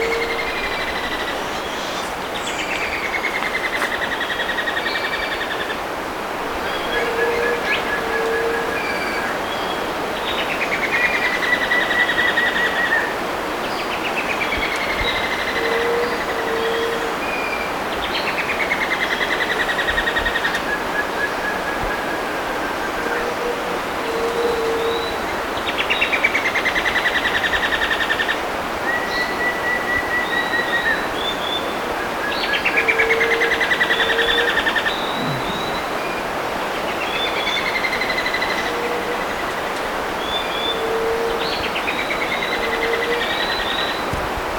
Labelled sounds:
White-flanked Antwren (Myrmotherula axillaris)
- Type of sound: song
- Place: Rio Tambo (near Puerto Ocopa), Satipo, Junín, Peru
- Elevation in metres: 400
- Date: 2012-06-25 09:00